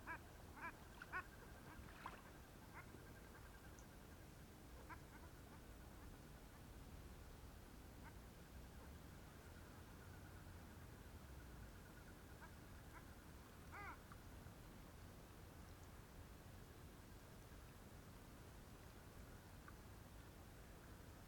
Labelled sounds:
Long-tailed Duck (Clangula hyemalis)
- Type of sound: call